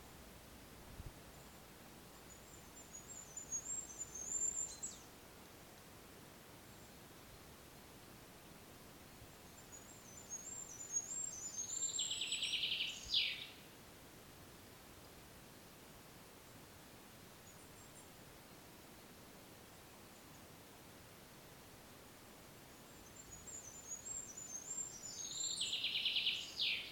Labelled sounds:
Goldcrest (Regulus regulus)
- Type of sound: song
- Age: adult
- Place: Gmina Stary Sącz (near Przysietnica), Nowy Sącz County, Lesser Poland Voivodeship, Poland
- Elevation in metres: 600
- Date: 2022-04-30 08:30